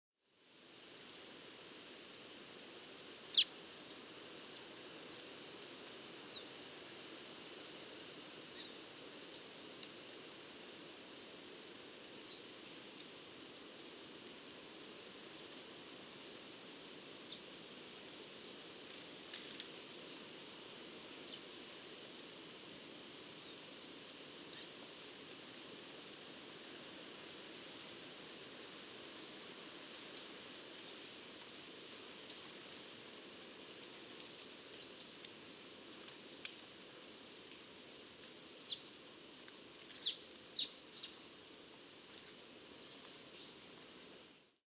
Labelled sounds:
Black-and-yellow Tanager (Chrysothlypis chrysomelas)
- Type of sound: call
- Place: Altos del Maria area, Panama
- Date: 2015-02-26 10:00